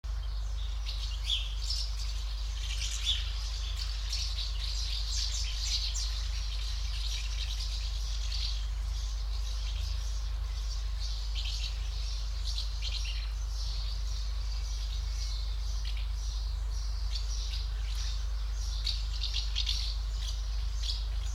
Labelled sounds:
Common House Martin (Delichon urbicum)
- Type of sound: call, flight call, song
- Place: almonaster la real, huelva, andalucía, Spain
- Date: 2017-05-02